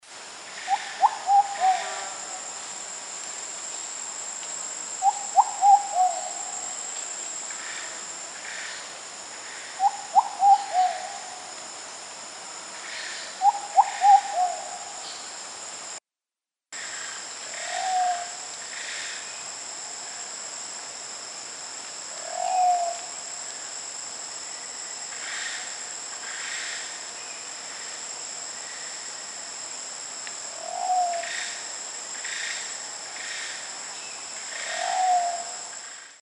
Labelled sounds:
Ruddy Pigeon (Patagioenas subvinacea)
- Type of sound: call, song
- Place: São Gabriel da Cachoeira, Amazonas, Brazil
- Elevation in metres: 70
- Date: 1998-12-19
- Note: Terra firme forest. Natural song and calls after playback